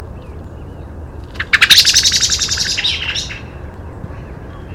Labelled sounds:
Common Blackbird (Turdus merula)
- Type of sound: call
- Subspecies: merula
- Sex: male
- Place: Oudewater, Oudewater, Utrecht, Netherlands
- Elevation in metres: 0
- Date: 2021-01-15 10:24